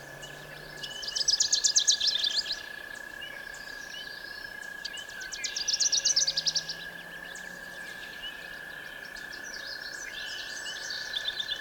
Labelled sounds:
Wilson's Warbler (Cardellina pusilla)
- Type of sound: song
- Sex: male
- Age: adult
- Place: Patton Township (near Port Matilda), Centre County, Pennsylvania, United States
- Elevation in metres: 400
- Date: 2020-05-17 08:30